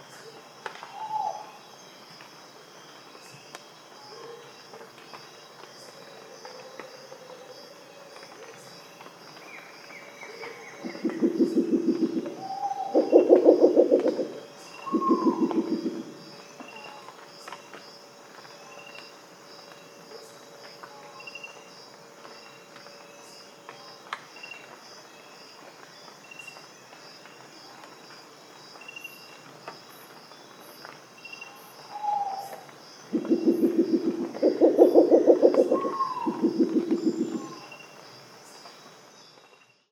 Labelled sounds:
Spectacled Owl (Pulsatrix perspicillata)
- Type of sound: song